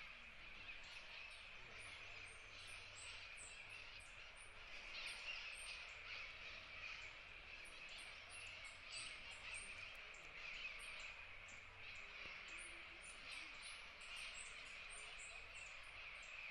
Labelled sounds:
Mitred Parakeet (Psittacara mitratus)
- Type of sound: call